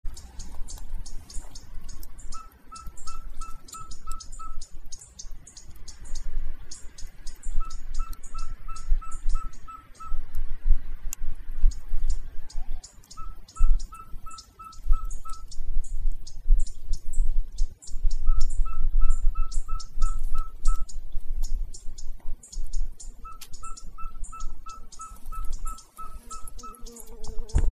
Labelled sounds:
Colima Pygmy Owl (Glaucidium palmarum)
- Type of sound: song
- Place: Zipolite, Oaxaca, Mexico
- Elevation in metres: 50
- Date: 2008-03-20 18:30
- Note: Passerines mobbing bird